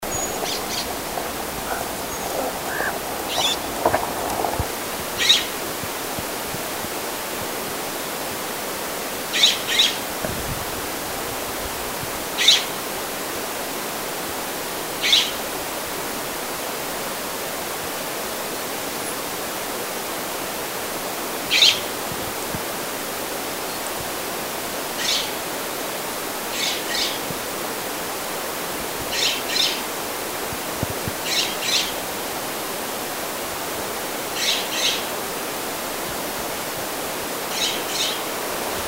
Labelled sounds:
Woodhouse's Scrub Jay (Aphelocoma woodhouseii)
- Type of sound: call
- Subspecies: nevadae
- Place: Red Rocks Canyon, Las Vegas, Nevada, United States
- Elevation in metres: 800
- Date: 2009-03-05
- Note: Bird in low brush and woods near the road